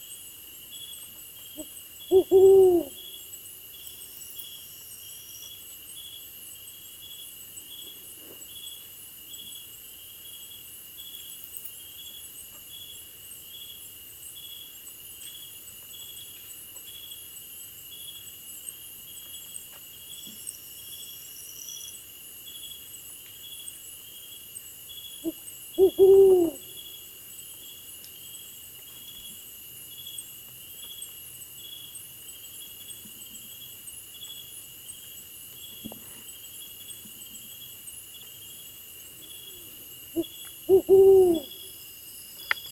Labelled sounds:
Brown Wood Owl (Strix leptogrammica)
- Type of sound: call